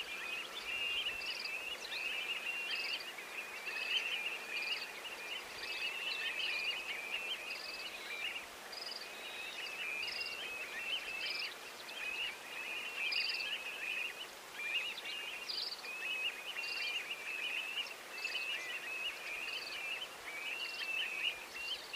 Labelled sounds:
Common Ringed Plover (Charadrius hiaticula)